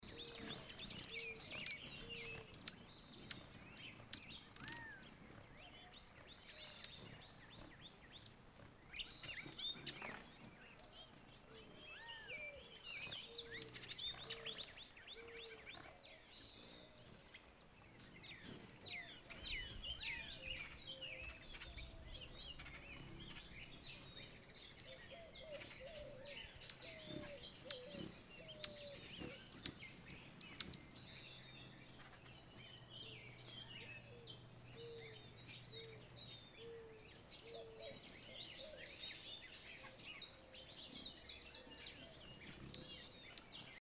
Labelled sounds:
Rivoli's Hummingbird (Eugenes fulgens)
- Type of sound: call
- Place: Portal, Arizona, United States
- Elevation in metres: 1400
- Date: 2011-06-04 07:11
- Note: several types of call, including the little rattle at 0:04.5